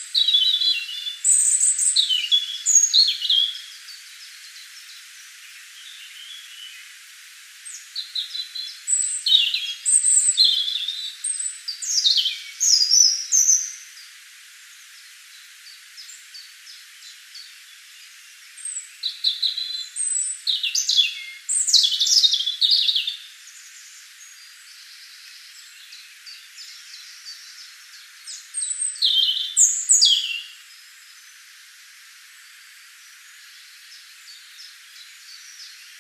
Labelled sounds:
European Robin (Erithacus rubecula)
- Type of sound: song